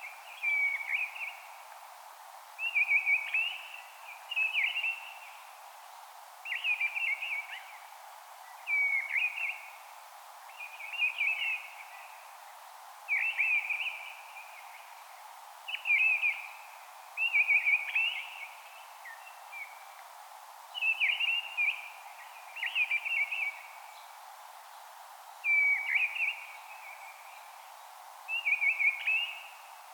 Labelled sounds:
Mistle Thrush (Turdus viscivorus)
- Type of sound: song